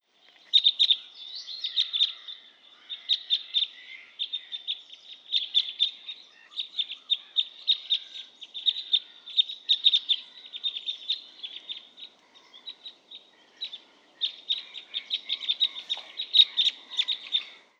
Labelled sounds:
Parrot Crossbill (Loxia pytyopsittacus)
- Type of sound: call
- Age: adult, juvenile
- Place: Järnäs udde, Nordmaling Municipality, Västerbottens län, Sweden
- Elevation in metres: 10
- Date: 2021-06-20 08:00
- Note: Call type N22 (J Rochefort)